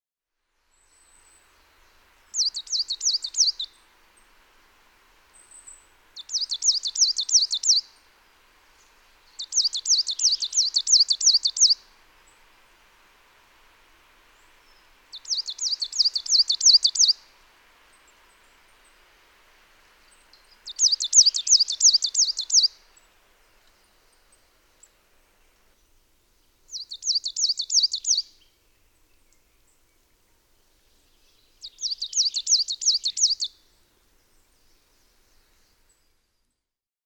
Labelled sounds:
Coal Tit (Periparus ater)
- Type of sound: song
- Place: Wanne, Liége, Belgium
- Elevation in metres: 460
- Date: 2021-02-19 08:45